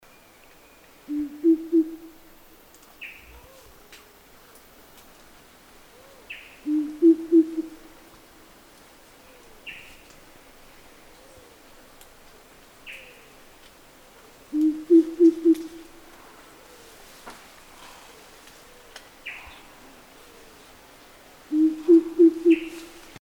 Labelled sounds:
Ivory-billed Coucal (Centropus menbeki)
- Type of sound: song
- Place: Brown River area, near Port Moresby, Papua New Guinea
- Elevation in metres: 20
- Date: 2008-08-29 11:30